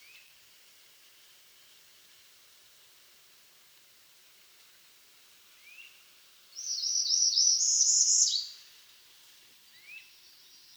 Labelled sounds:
Northern Parula (Setophaga americana)
- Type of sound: song